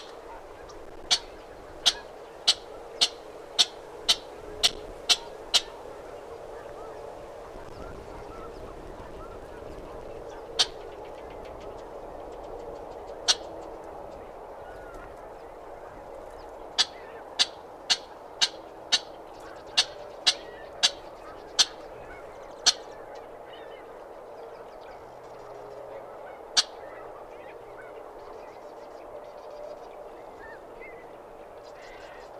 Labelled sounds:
Ridgway's Rail (Rallus obsoletus)
- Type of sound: call